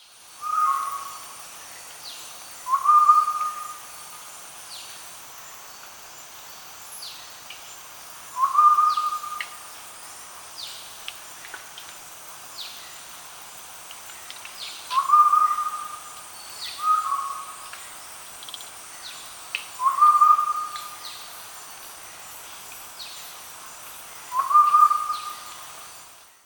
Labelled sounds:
Sunda Scimitar Babbler (Pomatorhinus bornensis)
- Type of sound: call
- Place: near Borneo Rainforest Lodge, Danum Valley, Sabah, Malaysia
- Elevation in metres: 180
- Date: 2015-07-22 10:00
- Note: Filtered to remove insect noise